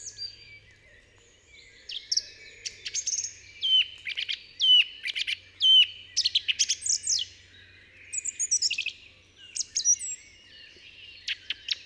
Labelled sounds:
Song Thrush (Turdus philomelos)
- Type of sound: song